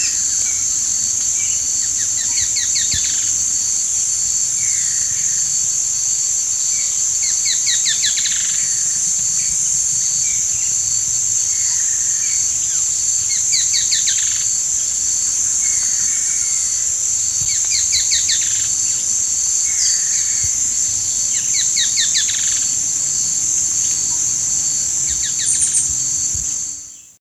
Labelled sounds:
Parker's Spinetail (Cranioleuca vulpecula)
- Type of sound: song